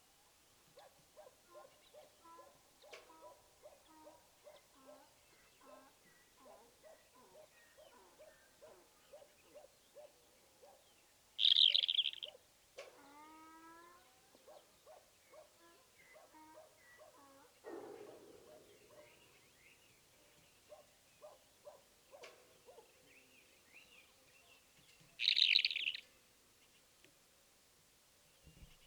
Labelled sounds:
Western Black-eared Wheatear (Oenanthe hispanica)
- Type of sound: song